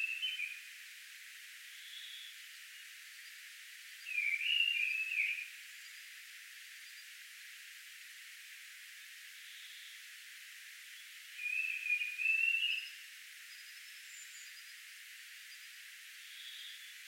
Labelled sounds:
Mistle Thrush (Turdus viscivorus)
- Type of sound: song